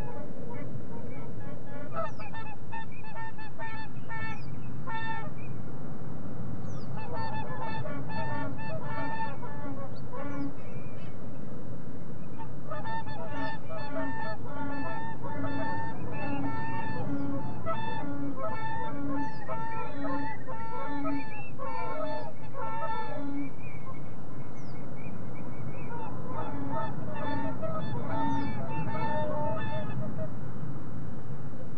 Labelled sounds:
Whooper Swan (Cygnus cygnus)
- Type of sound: call